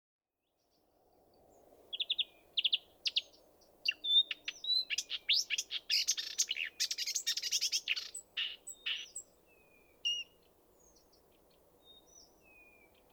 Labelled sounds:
Marsh Warbler (Acrocephalus palustris)
- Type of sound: song
- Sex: male
- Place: Fet, Akershus, Norway
- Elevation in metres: 150
- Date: 2014-06-25 01:50